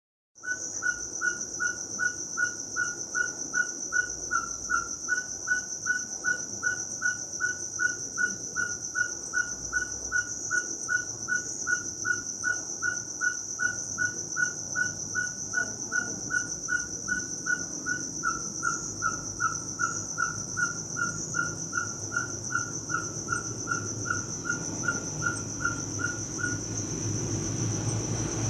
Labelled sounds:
Ferruginous Pygmy Owl (Glaucidium brasilianum)
- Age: adult
- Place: Esperanza, Departamento Las Colonias, Santa Fe, Argentina
- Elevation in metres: 40
- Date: 2021-02-10 23:00